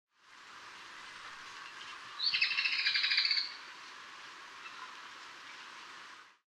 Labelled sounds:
Black Manakin (Xenopipo atronitens)
- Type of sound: call
- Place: Zanderij, Airport area, Suriname
- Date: 2014-03-14